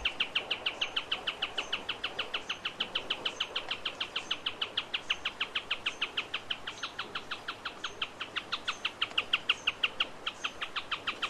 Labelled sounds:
White-crowned Tapaculo (Scytalopus atratus)
- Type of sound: song